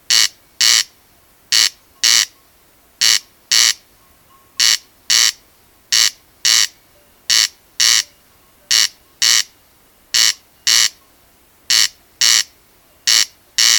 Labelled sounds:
Corn Crake (Crex crex)
- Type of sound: song